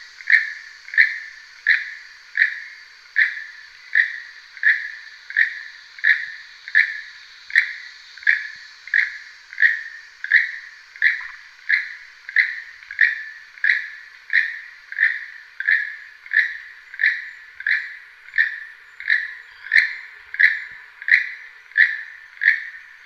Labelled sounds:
Keel-billed Toucan (Ramphastos sulfuratus)
- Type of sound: song